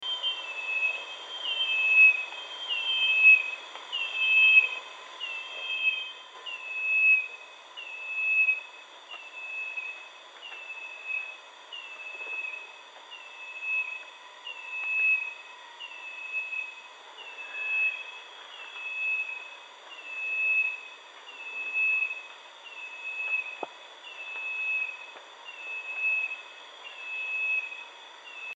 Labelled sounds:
Black-headed Tailorbird (Orthotomus nigriceps)
- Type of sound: song
- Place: Mindanao: Bislig; PICOP, Philippines
- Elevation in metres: 100
- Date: 2010-04-18